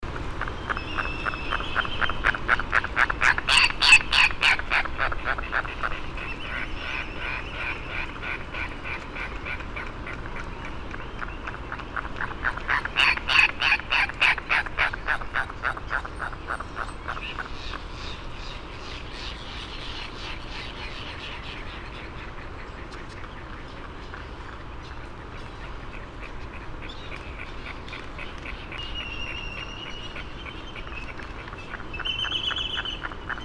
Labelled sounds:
White Tern (Gygis alba)
- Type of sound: call
- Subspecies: alba
- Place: Sand Island Midway Atoll, United States
- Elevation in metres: 10
- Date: 2012-03-18 05:30
- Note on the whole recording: Two birds mainly ... one perched on a golf buggy ... the other some three metres away ... not far from Charlie Barracks